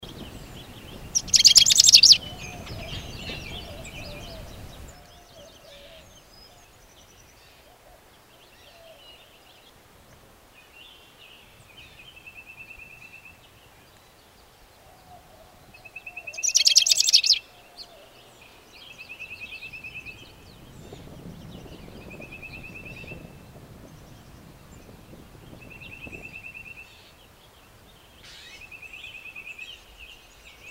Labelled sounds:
Rufous-crowned Sparrow (Aimophila ruficeps)
- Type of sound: song
- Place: Lost Maples State Park, Bandera County, Texas, United States
- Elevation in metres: 550
- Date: 2013-06-28 11:30
- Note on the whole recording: Bird seen around the seed feeders an in the junipers around here